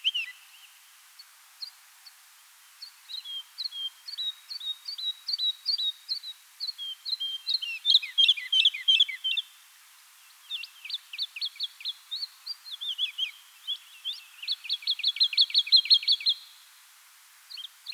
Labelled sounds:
Woodlark (Lullula arborea)
- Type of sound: song